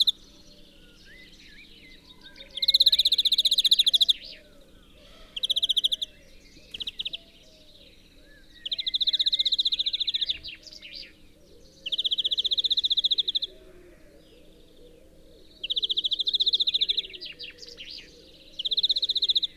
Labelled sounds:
European Greenfinch (Chloris chloris)
- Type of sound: call
- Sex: male
- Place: Ryedale District (near Helperthorpe), North Yorkshire, England, United Kingdom
- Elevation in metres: 80
- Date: 2013-06-13 04:24
- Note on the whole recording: Greenfinch calls ... not filtered ... parabolic